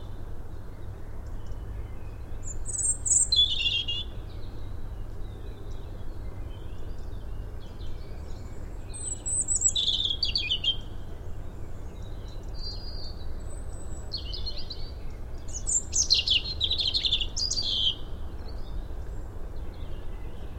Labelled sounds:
European Robin (Erithacus rubecula)
- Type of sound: song